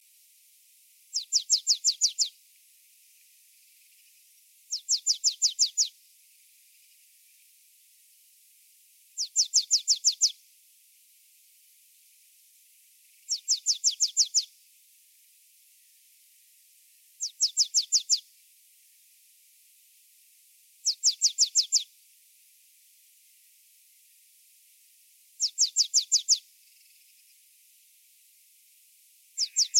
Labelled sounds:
Marsh Tit (Poecile palustris)
- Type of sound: song
- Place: Gampelen, Erlach District, Canton of Bern, Switzerland
- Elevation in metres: 460
- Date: 2014-01-07 13:30
- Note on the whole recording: Alluvial Decidious Broadleaf Forest